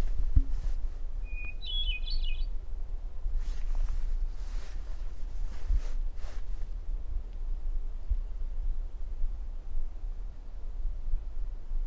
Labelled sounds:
Hermit Thrush (Catharus guttatus)
- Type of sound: song